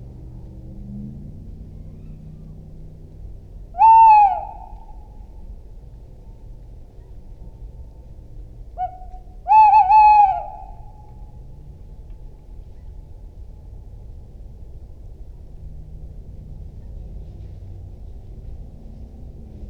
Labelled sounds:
Tawny Owl (Strix aluco)
- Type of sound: song